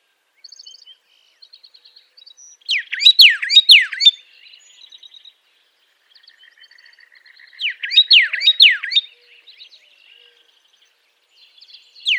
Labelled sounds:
Pyrrhuloxia (Cardinalis sinuatus)
- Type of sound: song